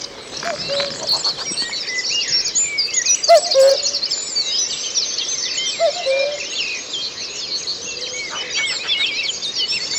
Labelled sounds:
Common Cuckoo (Cuculus canorus)
- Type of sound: call, flight call
- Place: Arrondissement de Quimper (near Plogoff), Finistere, Brittany, France
- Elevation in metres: 0
- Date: 2024-04-18 07:30